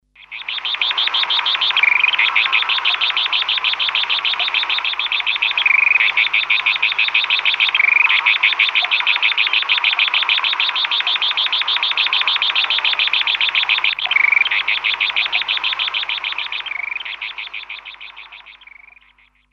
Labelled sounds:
Rufous-banded Miner (Geositta rufipennis)
- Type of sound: song
- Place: Lagunillas, Region Metropolitana, Chile